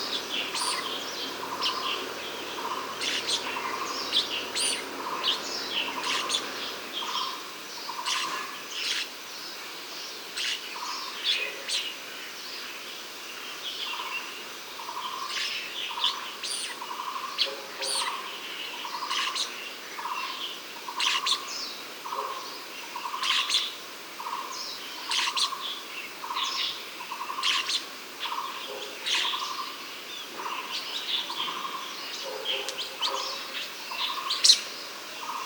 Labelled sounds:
Black Bulbul (Hypsipetes leucocephalus)
- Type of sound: call
- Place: Jiji Township, Taiwan
- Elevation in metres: 260
- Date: 2020-10-23 08:00